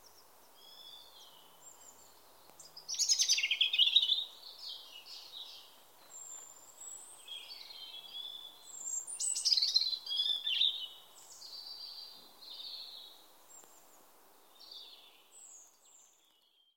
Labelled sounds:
European Robin (Erithacus rubecula)
- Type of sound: song